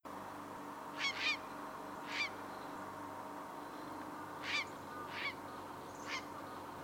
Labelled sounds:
Grey Heron (Ardea cinerea)
- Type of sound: flight call
- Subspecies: cinerea
- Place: Benschop, Oudewater, Utrecht, Netherlands
- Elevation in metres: 0
- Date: 2019-10-22 18:30